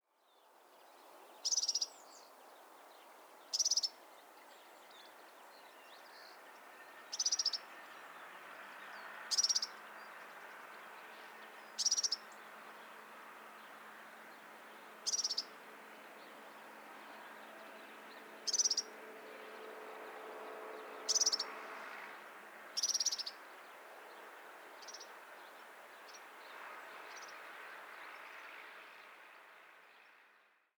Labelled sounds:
European Serin (Serinus serinus)
- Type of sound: call, flight call
- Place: Gemeinde Meiningen (near Meiningen), Feldkirch District, Vorarlberg, Austria
- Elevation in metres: 420
- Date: 2023-04-05 08:30